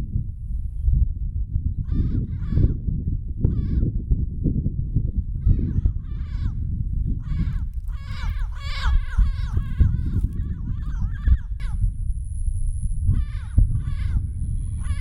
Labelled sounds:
Yellow-naped Amazon (Amazona auropalliata)
- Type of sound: masl approx song